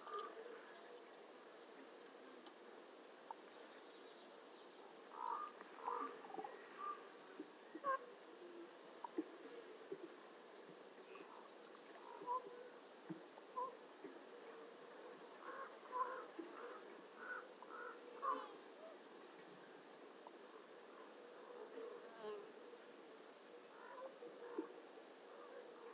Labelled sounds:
Chihuahuan Raven (Corvus cryptoleucus)
- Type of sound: call